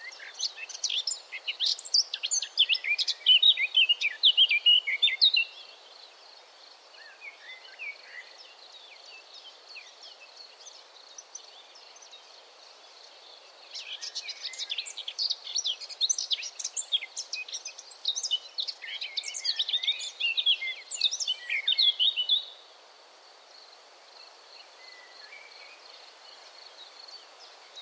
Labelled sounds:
Eurasian Blackcap (Sylvia atricapilla)
- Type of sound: song